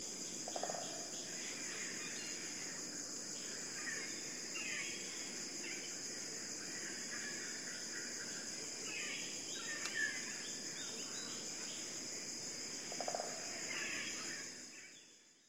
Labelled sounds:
Fire-bellied Woodpecker (Chloropicus pyrrhogaster)
- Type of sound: drumming
- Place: Parc National du Banco, Ivory Coast
- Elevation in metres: 30
- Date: 2019-12-17 11:30